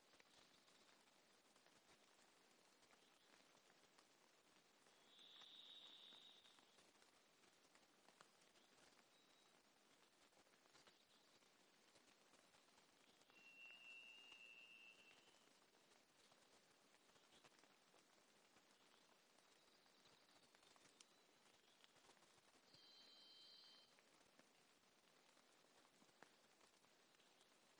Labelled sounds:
Varied Thrush (Ixoreus naevius)
- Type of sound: song